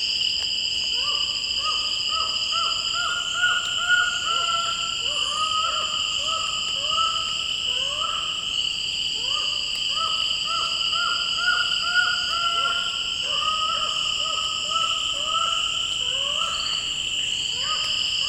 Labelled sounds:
Slaty-backed Forest Falcon (Micrastur mirandollei)
- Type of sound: duet